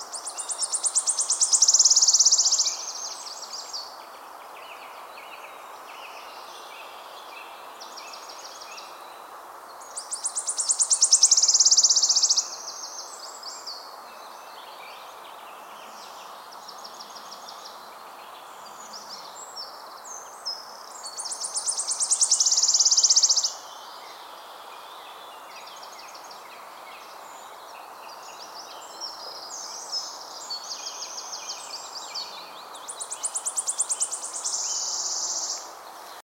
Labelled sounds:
Wood Warbler (Phylloscopus sibilatrix)
- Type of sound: song